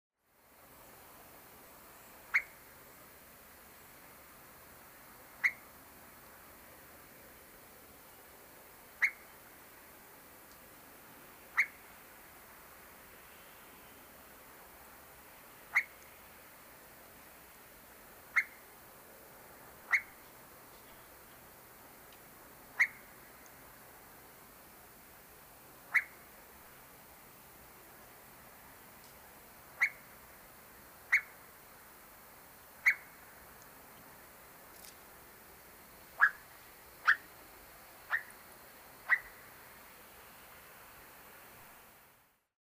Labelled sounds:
Eastern Whip-poor-will (Antrostomus vociferus)
- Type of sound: call, flight call
- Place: Rotary Park, Merritt Island, Brevard County, Florida, United States
- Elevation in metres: 0
- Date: 2018-03-09 06:49
- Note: perched on pine tree branch nearby, last four calls in flight